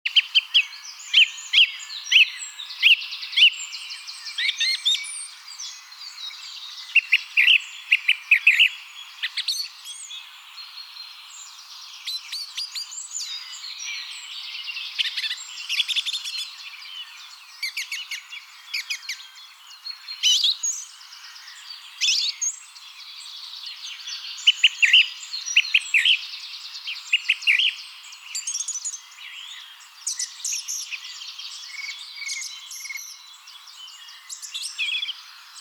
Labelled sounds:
Song Thrush (Turdus philomelos)
- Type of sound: song
- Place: Augsburg, Siebentischwald, (Kidsk), Germany
- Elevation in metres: 500
- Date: 2014-03-18 08:30
- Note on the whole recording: in mixed forest - at a open area